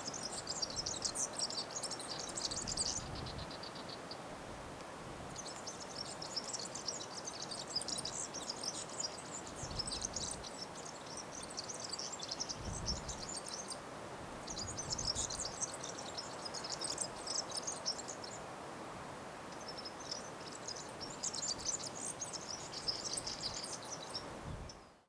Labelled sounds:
European Serin (Serinus serinus)
- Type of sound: song